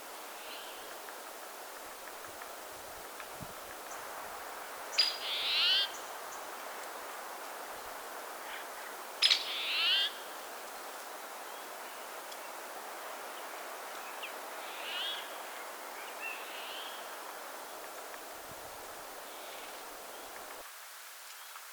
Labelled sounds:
White-headed Woodpecker (Leuconotopicus albolarvatus)